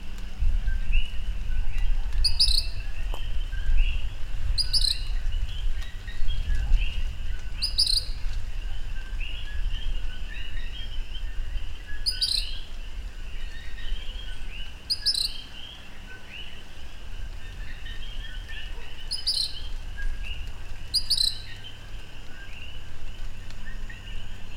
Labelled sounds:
Grey Kingbird (Tyrannus dominicensis)
- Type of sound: song